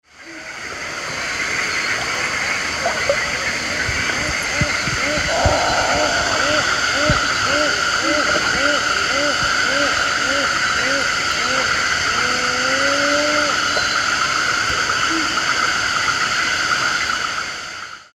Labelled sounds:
Rufescent Tiger Heron (Tigrisoma lineatum)
- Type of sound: song
- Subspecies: lineatum
- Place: Orellana: Laguna Añangu ('Napo Wildlife Center'), s-bank Río Napo, Ecuador
- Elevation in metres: 230
- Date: 1996-01-27 19:27